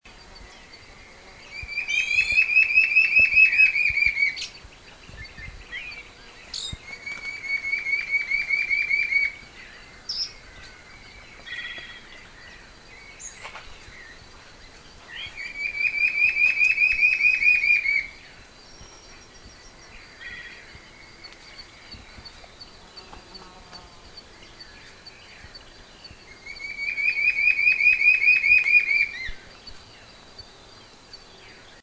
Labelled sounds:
Red-billed Scythebill (Campylorhamphus trochilirostris)
- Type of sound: song
- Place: Araripe National Forest, Crato, Ceará State, Brazil
- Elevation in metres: 750
- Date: 2006-12-06 05:20